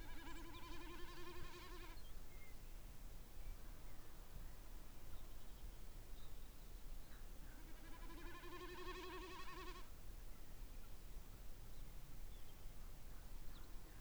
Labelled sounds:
Common Snipe (Gallinago gallinago)